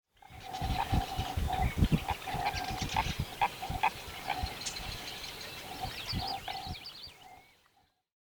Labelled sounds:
American Coot (Fulica americana)
- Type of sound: call
- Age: adult
- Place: Monte Vista NWR, Rio Grande Co., Colorado, United States
- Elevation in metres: 2300
- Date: 2022-07-23 5:30
- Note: "rut, rut, rut, rut" call. Natural vocalization from a marshy area with grasses and cattails